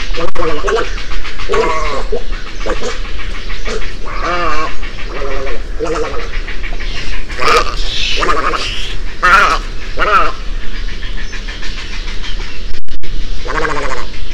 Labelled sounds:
Little Egret (Egretta garzetta)
- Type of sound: call
- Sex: male
- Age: adult
- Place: Ladys Island Chruch (near Our lady's Island), Wexford, County Wexford, Ireland
- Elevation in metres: 10
- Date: 2022-05-15 20:00
- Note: Males giving bubble calls and bill snapping